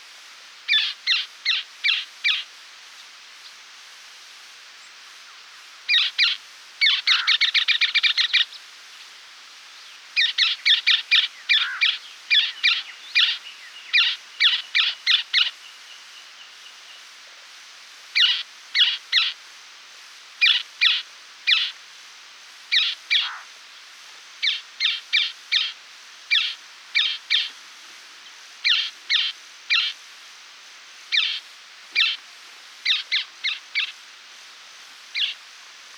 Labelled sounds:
Rusty-backed Antwren (Formicivora rufa)